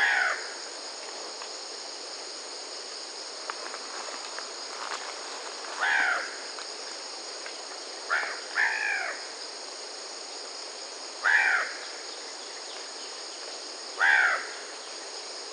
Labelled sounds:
Small Crow (Corvus samarensis)
- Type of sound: call